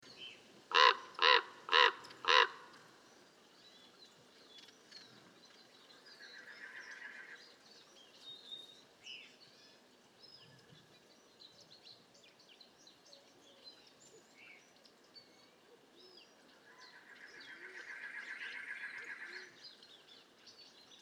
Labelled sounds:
Northern Raven (Corvus corax)
- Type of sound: call
- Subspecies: sinuatus
- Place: Portal, Arizona, United States
- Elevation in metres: 1400
- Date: 2022-05-30 08:45